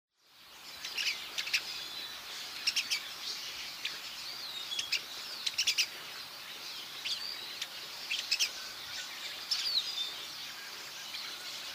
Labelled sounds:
Pine Siskin (Spinus pinus)
- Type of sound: call
- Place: Portal, Arizona, United States
- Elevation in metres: 1500
- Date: 2012-02-19 07:58
- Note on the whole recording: birds at busy bird feeders